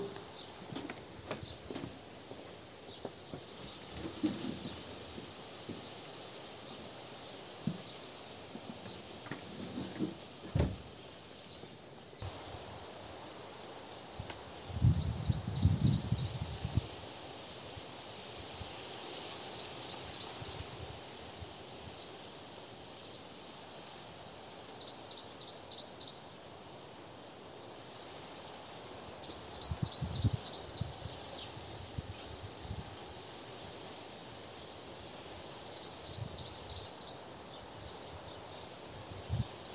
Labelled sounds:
Coal Tit (Periparus ater)
- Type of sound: song